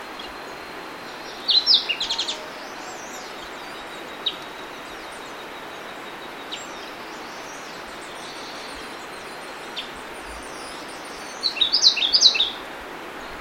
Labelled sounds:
Martens's Warbler (Phylloscopus omeiensis)